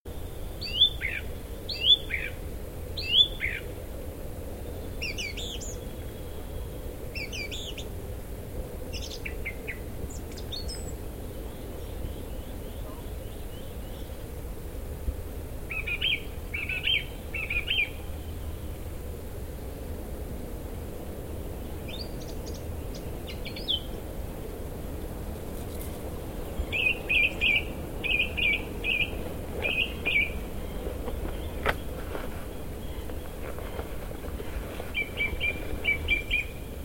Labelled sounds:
Song Thrush (Turdus philomelos)
- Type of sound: song
- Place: kavel VI, Meijendel, Wassenaar, Zuid-Holland, Netherlands
- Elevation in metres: 0
- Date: 2016-03-13 12:00
- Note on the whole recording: Oak woodland in the dunes